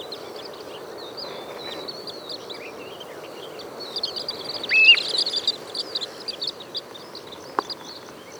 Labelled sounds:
Little Stint (Calidris minuta)
- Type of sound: call
- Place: Göksu deltası, Silifke, Mersin, Turkey
- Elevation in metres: 0
- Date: 2023-05-05 17:00